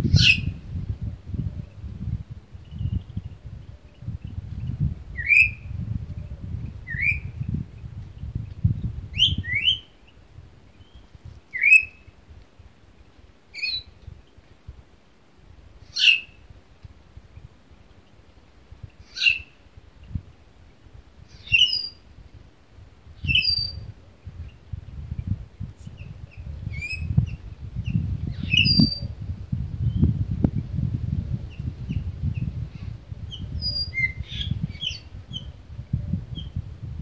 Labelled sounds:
Micronesian Starling (Aplonis opaca)
- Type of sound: call